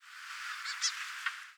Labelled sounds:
Pink-footed Shearwater (Ardenna creatopus)
- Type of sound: call
- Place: 8 km off of Valparaiso, V Region, Chile
- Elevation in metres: -130
- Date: 2019-10-13 11:00